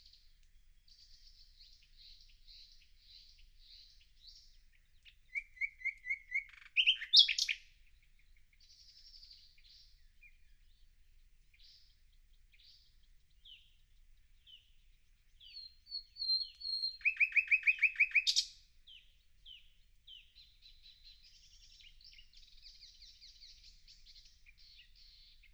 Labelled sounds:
Common Nightingale (Luscinia megarhynchos)
- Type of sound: song